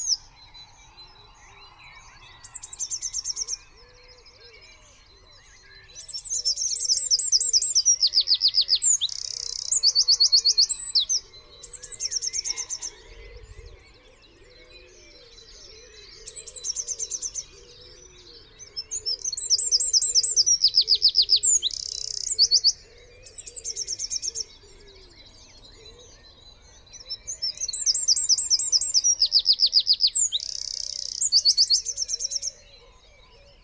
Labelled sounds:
Eurasian Wren (Troglodytes troglodytes)
- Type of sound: song